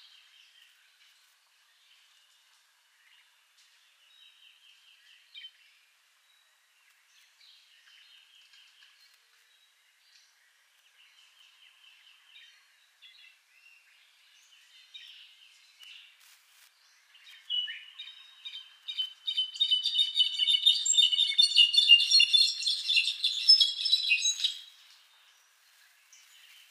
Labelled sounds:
Brown-backed Solitaire (Myadestes occidentalis)
- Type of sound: song